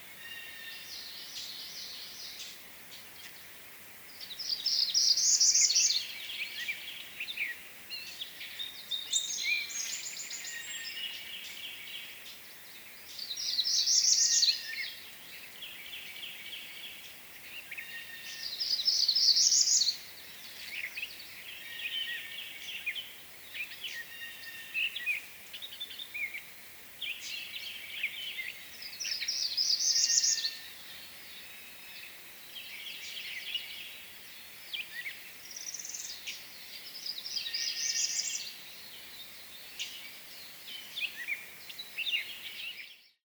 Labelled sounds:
Northern Parula (Setophaga americana)
- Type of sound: song